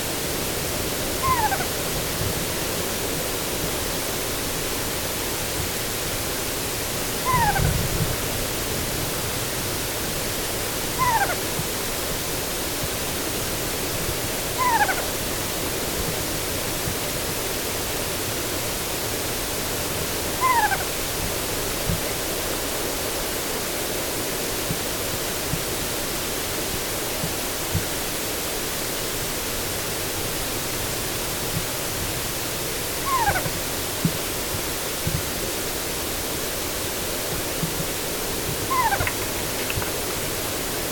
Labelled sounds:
Western Screech Owl (Megascops kennicottii)
- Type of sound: call